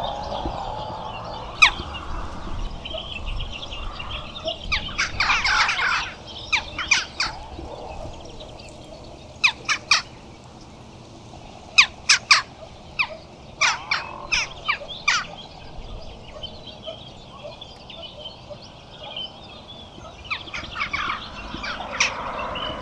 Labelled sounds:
Western Jackdaw (Coloeus monedula)
- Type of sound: call